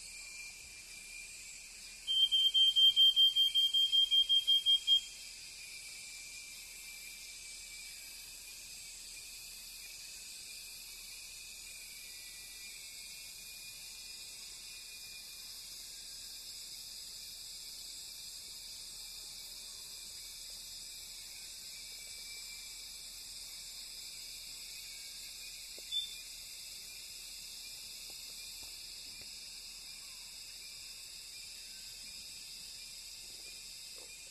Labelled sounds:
Wing-banded Wren (Microcerculus bambla)
- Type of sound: song